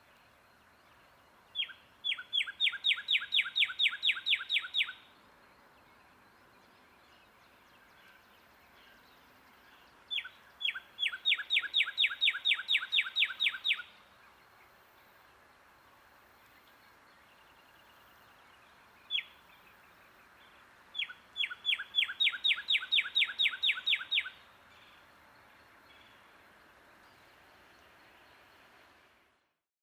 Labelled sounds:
Northern Cardinal (Cardinalis cardinalis)